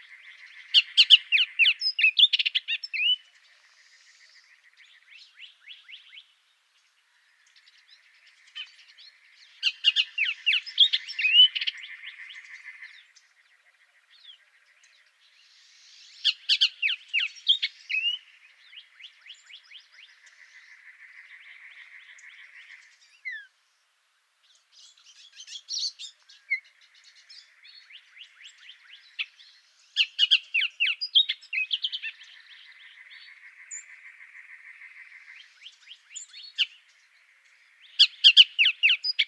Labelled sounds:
Bullock's Oriole (Icterus bullockii)